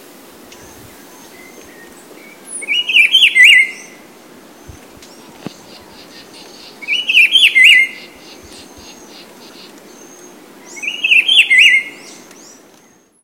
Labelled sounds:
Rufous-browed Peppershrike (Cyclarhis gujanensis)
- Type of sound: song